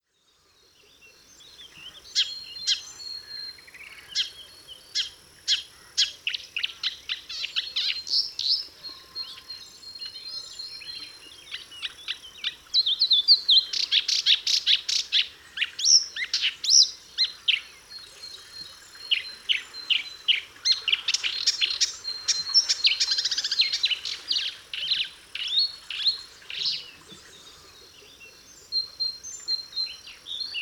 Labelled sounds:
Marsh Warbler (Acrocephalus palustris)
- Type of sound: song
- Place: Melara, Rovigo, Veneto, Italy
- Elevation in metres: 10
- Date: 2015-05-25 07:30